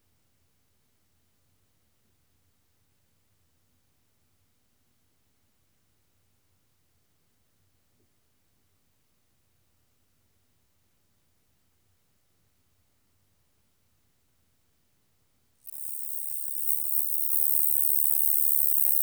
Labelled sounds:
Roesel’s Bush-cricket (Roeseliana roeselii)
- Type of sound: calling song